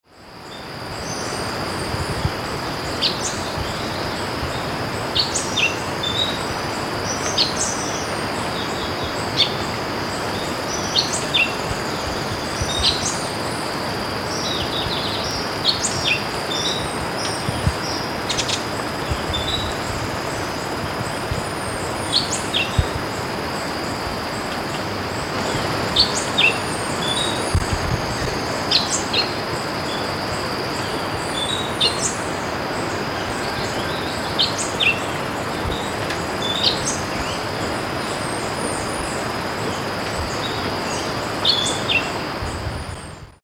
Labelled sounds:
Lemon-rumped Tanager (Ramphocelus icteronotus)
- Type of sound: dawn song
- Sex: male
- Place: Carchi: Maldonado road, Ecuador
- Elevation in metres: 1550
- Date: 2002-02-02 06:30